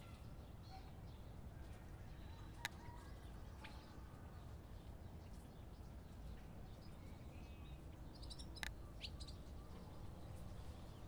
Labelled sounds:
Red-winged Blackbird (Agelaius phoeniceus)
- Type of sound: song